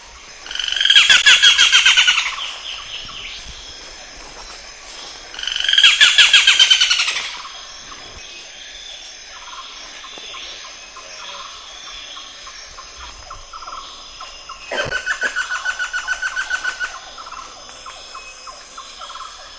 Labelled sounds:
Olive-backed Woodpecker (Gecinulus rafflesii)
- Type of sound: call
- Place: Borneo Rainforest Lodge, Danum Valley, Sabah, Borneo, Malaysia
- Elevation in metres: 170
- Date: 2015-09-01 09:30